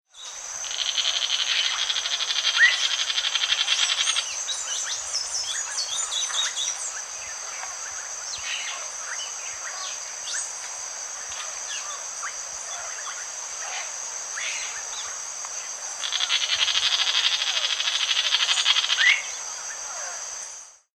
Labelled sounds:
White-bellied Spinetail (Mazaria propinqua)
- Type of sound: call
- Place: Explornapo, Loreto, Peru
- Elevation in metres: 120
- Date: 2010-07-25 17:45